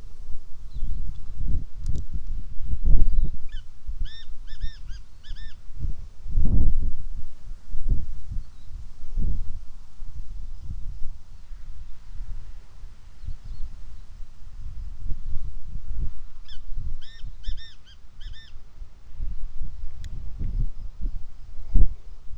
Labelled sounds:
Black Francolin (Francolinus francolinus)
- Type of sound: song
- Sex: male
- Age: adult
- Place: Mandria, Paphos, Cyprus
- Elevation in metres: 10
- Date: 2023-03-28 08:00